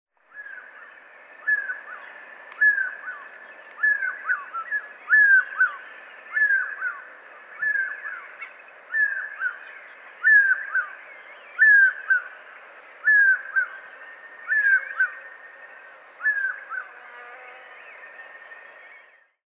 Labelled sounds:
Dark Chanting Goshawk (Melierax metabates)
- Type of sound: call
- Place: Lukusuzi NP, Eastern province, Zambia
- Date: 2017-12-08 06:00